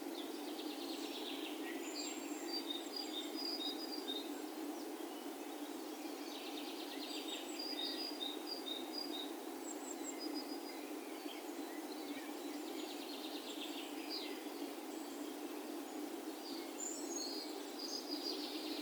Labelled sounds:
European Robin (Erithacus rubecula)
- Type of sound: song